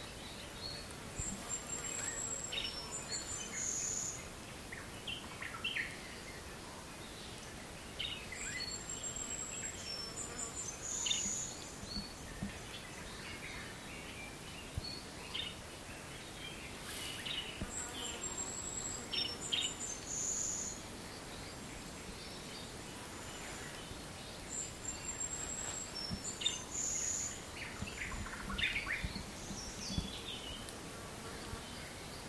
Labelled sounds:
Red-throated Twinspot (Hypargos niveoguttatus)
- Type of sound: song